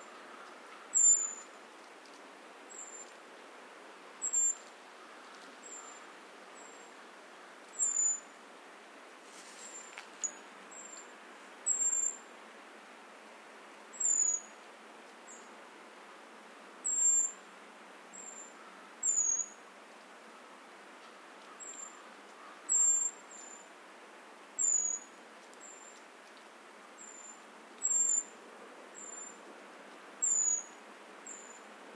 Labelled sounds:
Brown Creeper (Certhia americana)
- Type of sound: call